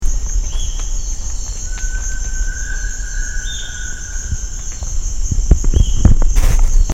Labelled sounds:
Variegated Tinamou (Crypturellus variegatus)
- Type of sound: song
- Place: Manaus, Amazonas, Brazil
- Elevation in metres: 40
- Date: 2010-06-11 07:30